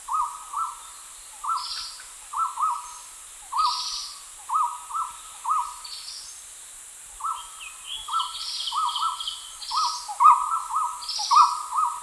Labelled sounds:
Golden-throated Barbet (Psilopogon franklinii)